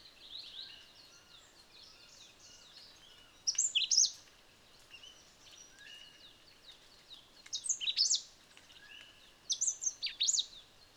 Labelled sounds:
Tytler's Leaf Warbler (Phylloscopus tytleri)
- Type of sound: song